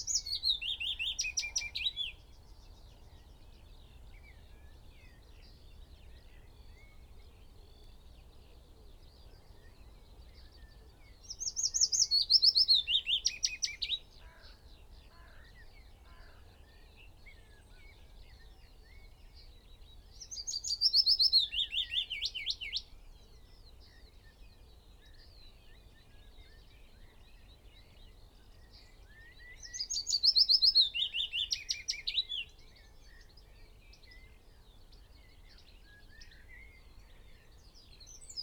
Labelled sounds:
Willow Warbler (Phylloscopus trochilus)
- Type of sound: song